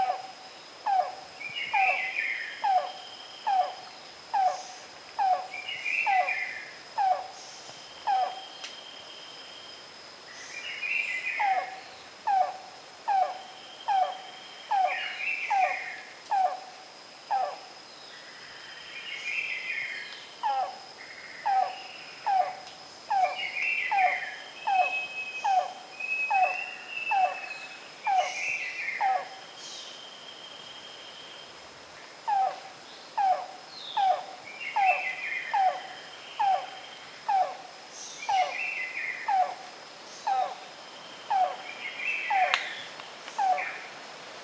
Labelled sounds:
Pearly-breasted Cuckoo (Coccyzus euleri)